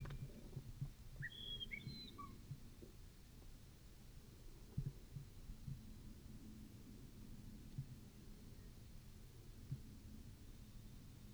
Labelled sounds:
Dupont's Lark (Chersophilus duponti)
- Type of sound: song
- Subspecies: duponti
- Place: Campo de Belchite (near Codo), Zaragoza, Aragon, Spain
- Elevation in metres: 260
- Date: 2023-04-08 21:30